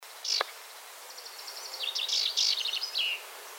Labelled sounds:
Subalpine Warbler (Sylvia cantillans)
- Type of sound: call
- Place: Campiña (near Andújar), Jaén, Andalucía, Spain
- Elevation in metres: 460
- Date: 2013-05-25 11:30